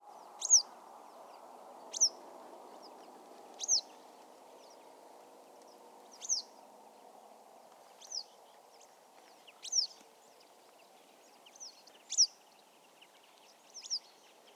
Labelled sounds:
Western Yellow Wagtail (Motacilla flava)
- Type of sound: flight call
- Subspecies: thunbergi
- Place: Djäkneböle, Umeå, Västerbottens län, Sweden
- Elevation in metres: 40
- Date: 2018-08-26 09:00